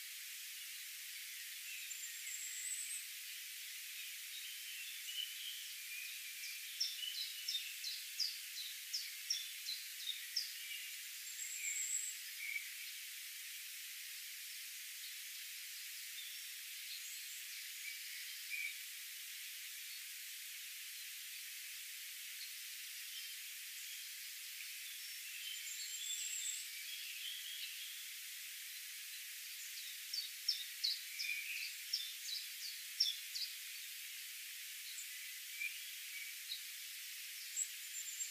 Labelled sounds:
Eurasian Blue Tit (Cyanistes caeruleus)